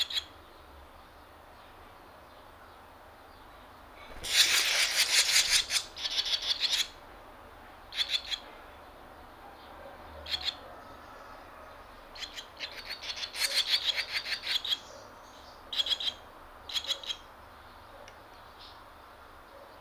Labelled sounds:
Barn Swallow (Hirundo rustica)
- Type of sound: begging call